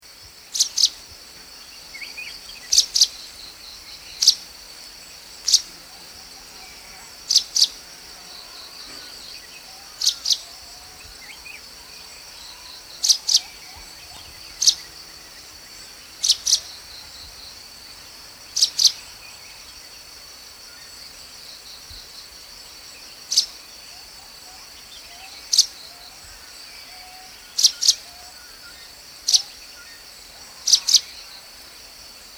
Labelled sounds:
Plain-backed Sparrow (Passer flaveolus)
- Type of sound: call, song
- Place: Khao Yai National Park, Nakhon Ratchasima, Thailand
- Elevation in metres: 780
- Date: 2002-04-20
- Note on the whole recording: In crub near the old restaurant